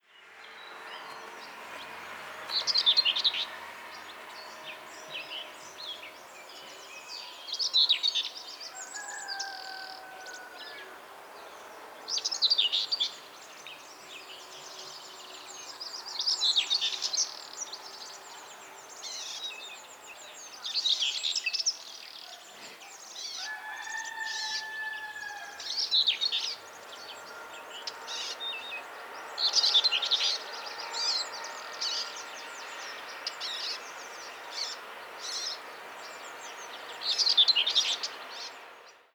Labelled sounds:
Common Whitethroat (Curruca communis)
- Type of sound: song
- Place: Ain Soltane, Ghardimaou, Gouvernorat de Jendouba, Tunisia
- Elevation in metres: 800
- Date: 2015-05-15 07:00